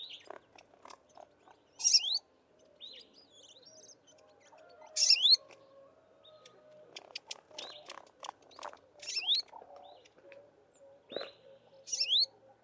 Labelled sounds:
Collared Sunbird (Hedydipna collaris)
- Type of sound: call